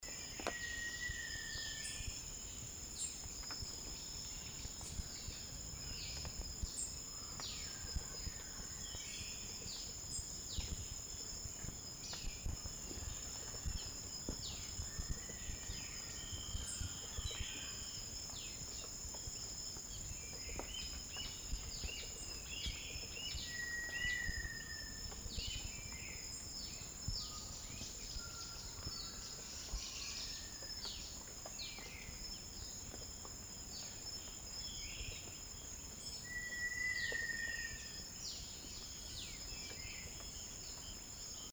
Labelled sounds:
Little Tinamou (Crypturellus soui)
- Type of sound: song
- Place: 17km NW Pedro Vicente Maldonado, Pichincha, Ecuador
- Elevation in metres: 370
- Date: 1997-07-16 06:55
- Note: Natural song in second growth forest